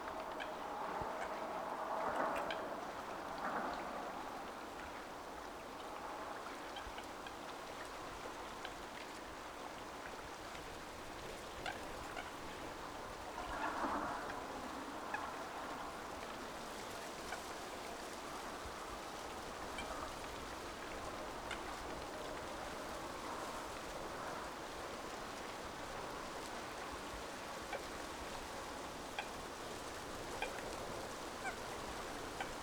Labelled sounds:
American Coot (Fulica americana)
- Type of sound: call